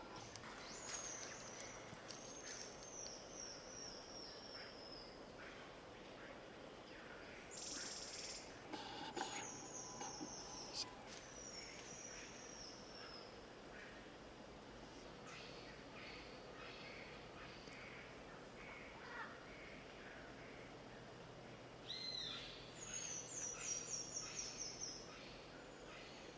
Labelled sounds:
White-eyed Stipplethroat (Epinecrophylla leucophthalma)
- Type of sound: call, song
- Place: Trilha Mata da Lagoa - Carajás, Parauapebas-PA, Pará, Brazil
- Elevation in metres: 700
- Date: 2023-09-11 6:47